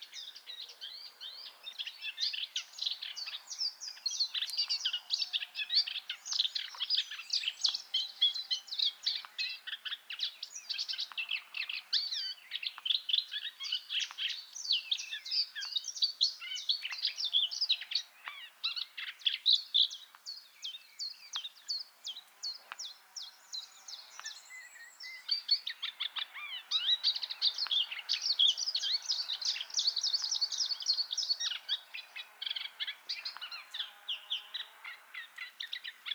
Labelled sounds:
Moustached Warbler (Acrocephalus melanopogon)